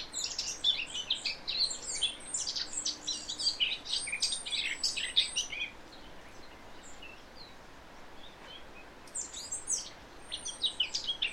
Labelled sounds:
Eurasian Blackcap (Sylvia atricapilla)
- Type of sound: subsong